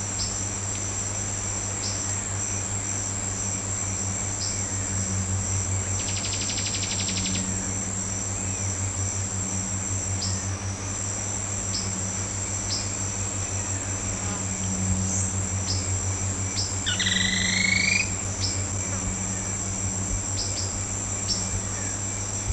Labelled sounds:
Johannes's Tody-Tyrant (Hemitriccus iohannis)
- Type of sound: song